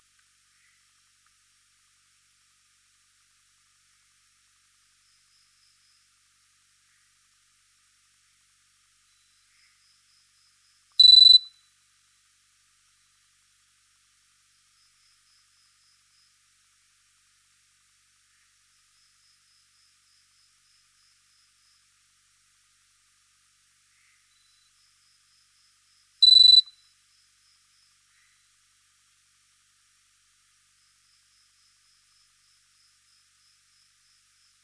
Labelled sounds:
Trellius helverseni
- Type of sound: calling song
- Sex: male
- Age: adult
- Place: Selangor, Ulu Gombak Field Study Centre, 20 km NW Kuala Lumpur, Malaysia
- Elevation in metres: 260
- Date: 1984-02-29
- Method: studio recording
- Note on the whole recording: Filename: phhe8402.wav; tape no.: U35/84g; vor Weibchen; zuerst calling song, dann courtship song und bergangsformen; auch kratzender Gesang mit nur wenig hochgestellten Elytren (sonst 70-80 Grad zum Koerper)